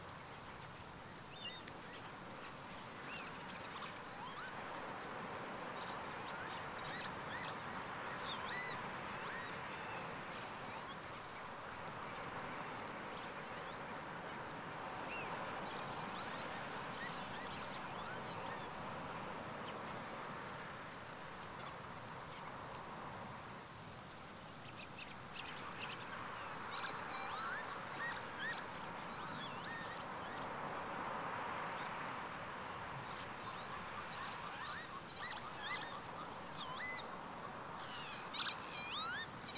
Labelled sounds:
Northern Lapwing (Vanellus vanellus)
- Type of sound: nocturnal flight call